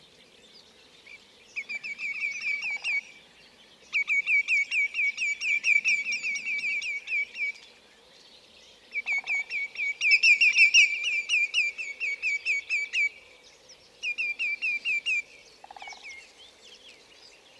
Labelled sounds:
Common Greenshank (Tringa nebularia)
- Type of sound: call
- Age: adult
- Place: Parc naturel régional Médoc (near Arcins), Gironde, Nouvelle-Aquitaine, France
- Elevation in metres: 0
- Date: 2023-04-30 08:24